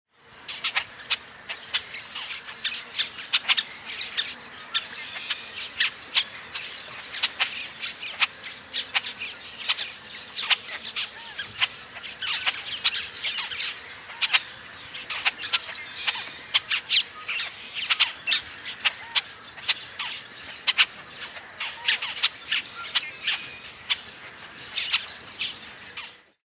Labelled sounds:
Tricolored Blackbird (Agelaius tricolor)
- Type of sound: call
- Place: Jacumba Hot Springs, pond and marsh, San Diego County, California, United States
- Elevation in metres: 850
- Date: 2015-04-19 10:17